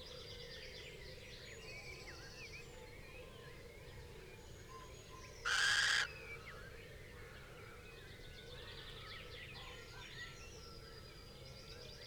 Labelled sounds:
Little Owl (Athene noctua)
- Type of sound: call